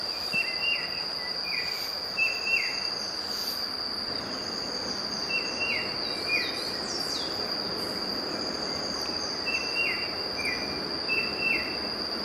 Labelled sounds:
Red-crowned Ant Tanager (Habia rubica)
- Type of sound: song
- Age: adult
- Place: PN Iguacu, Parana state, Brazil
- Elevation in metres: 220
- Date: 2023-11-21 5:32
- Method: in the hand